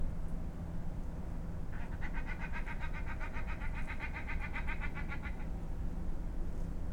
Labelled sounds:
Common Shelduck (Tadorna tadorna)
- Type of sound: nocturnal flight call
- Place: Dunkerque, Nord, Hauts-de-France, France
- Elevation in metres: 10
- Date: 2023-05-06 01:49